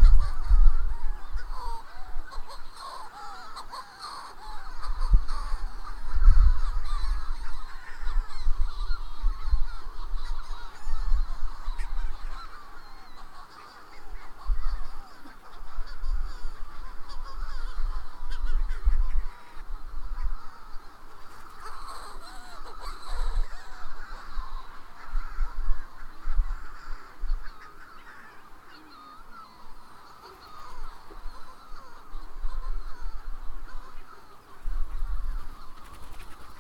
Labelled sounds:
Manx Shearwater (Puffinus puffinus)